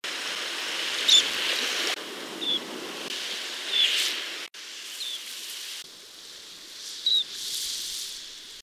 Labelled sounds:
Dunlin (Calidris alpina)
- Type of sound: alarm call, flight call
- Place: Nowy Dwór Gdański County, Pomeranian Voivodeship, Poland
- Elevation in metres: 0
- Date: 2013-09-05 17:00
- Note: 5 different taking off birds